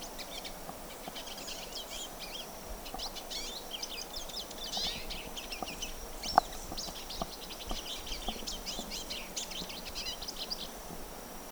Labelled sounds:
Hooded Siskin (Spinus magellanicus)
- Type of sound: song